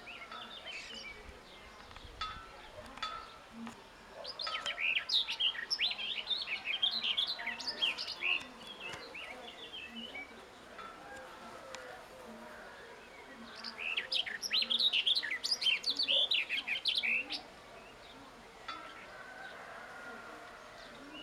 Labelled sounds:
Garden Warbler (Sylvia borin)
- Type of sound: song